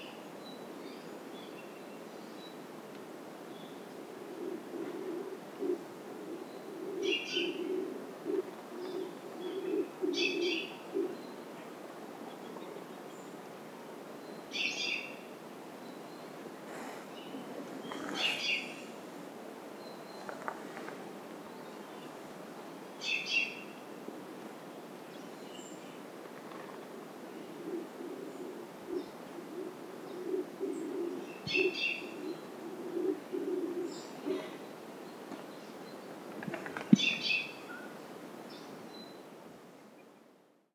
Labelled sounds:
Bolle's Pigeon (Columba bollii)
- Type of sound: song